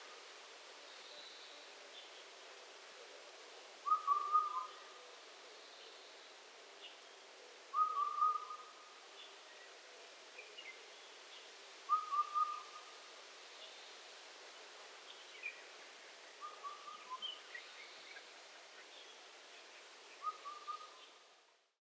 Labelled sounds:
Indian Cuckoo (Cuculus micropterus)
- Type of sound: song